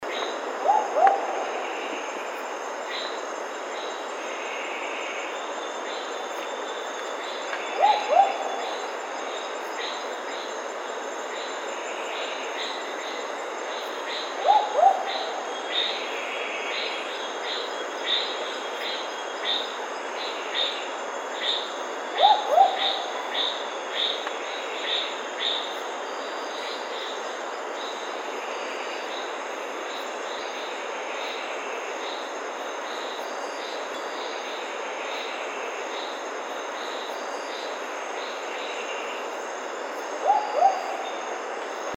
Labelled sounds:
Barking Owl (Ninox connivens)
- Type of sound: song
- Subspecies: rufostrigata
- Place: north of Weda Resort, Central Halmahera, North Maluku (approx location), Indonesia
- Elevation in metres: 120
- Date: 2014-08-25 18:34
- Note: Calling before it was dark, perhaps 10 minutes before dusk. Same bird asXC193807